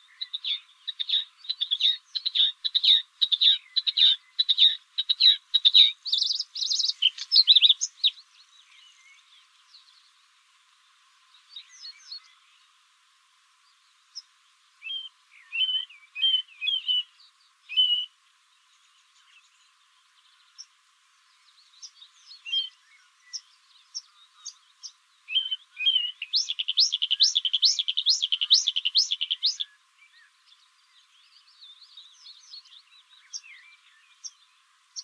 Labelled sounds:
Bluethroat (Luscinia svecica)
- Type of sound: song